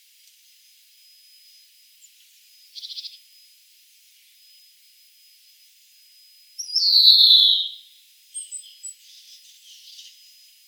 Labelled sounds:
European Greenfinch (Chloris chloris)
- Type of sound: song